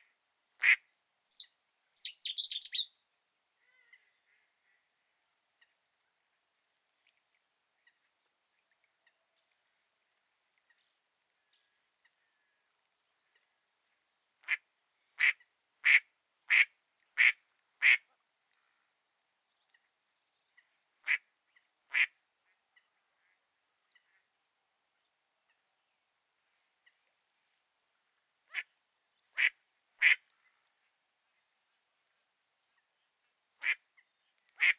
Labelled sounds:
Mallard (Anas platyrhynchos)
- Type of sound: call